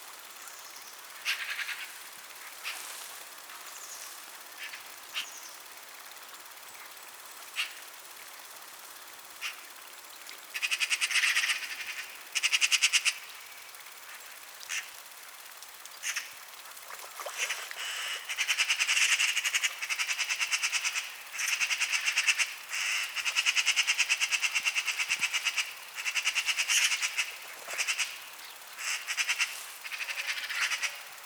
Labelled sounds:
Eurasian Magpie (Pica pica)
- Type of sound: call
- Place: Potsdam-Mittelmark (near Bad Belzig), Brandenburg, Germany
- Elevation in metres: 90
- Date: 2020-12-29 11:00